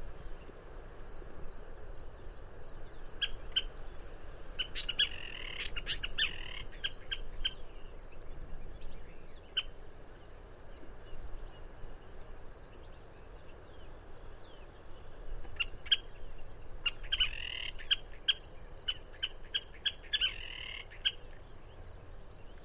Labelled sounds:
Scissor-tailed Flycatcher (Tyrannus forficatus)